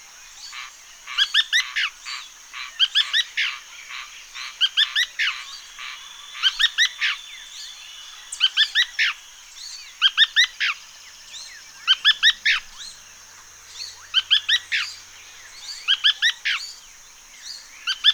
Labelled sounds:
Rufous-breasted Spinetail (Synallaxis erythrothorax)